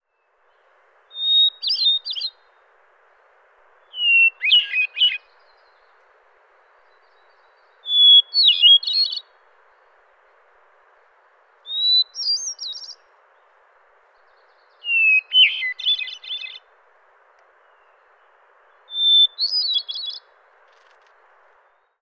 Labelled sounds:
Hermit Thrush (Catharus guttatus)
- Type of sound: song
- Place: May Lake, Yosemite NP, California, United States
- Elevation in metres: 2700
- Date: 2008-07-07 07:36